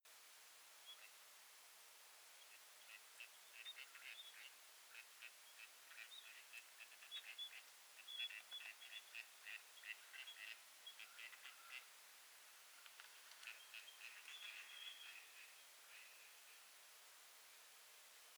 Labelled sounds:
Gadwall (Mareca strepera)
- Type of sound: call, flight call, nocturnal flight call
- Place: Beaucamps-Ligny, Nord, Hauts-de-France, France
- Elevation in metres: 40
- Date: 2020-04-11 00:40